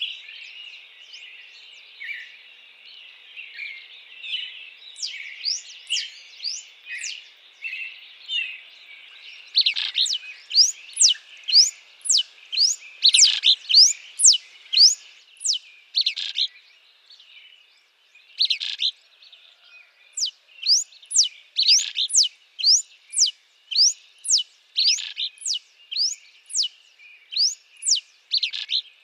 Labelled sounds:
Blue-and-yellow Tanager (Rauenia bonariensis)
- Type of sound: dawn song